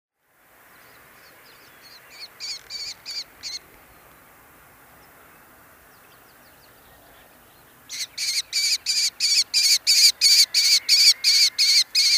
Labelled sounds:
American Kestrel (Falco sparverius)
- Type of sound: call, flight call
- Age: juvenile
- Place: Monument Rd and nearby trails, Tijuana River Valley, San Diego, California, United States
- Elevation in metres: 10
- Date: 2019-06-24 07:09
- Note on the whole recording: immature (juvenile I presume) female looking bird was following adult, flew over me calling a couple times in flight and then landed alone on a pole nearby. It called a few times from the pole and then a few times in flight as it flew away